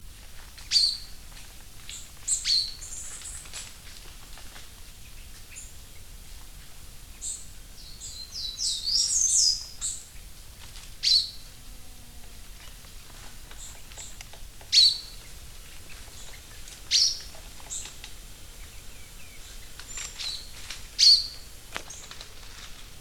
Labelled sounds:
Restinga Tyrannulet (Phylloscartes kronei)